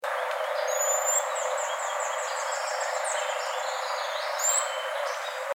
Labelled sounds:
Orange-breasted Fruiteater (Pipreola jucunda)
- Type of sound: song
- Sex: male
- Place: Distrito Metropolitano de Quito, Pichincha, Ecuador
- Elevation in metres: 1900
- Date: 2014-07-08 08:00